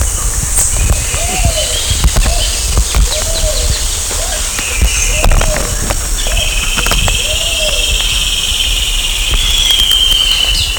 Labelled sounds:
Pale-vented Pigeon (Patagioenas cayennensis)
- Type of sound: Song
- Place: Canopy Tower, Panama
- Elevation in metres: 240
- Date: 2000-12-24